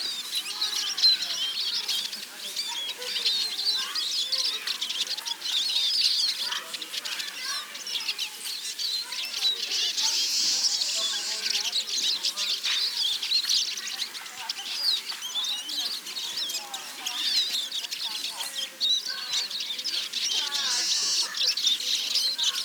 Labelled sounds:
Eurasian Siskin (Spinus spinus)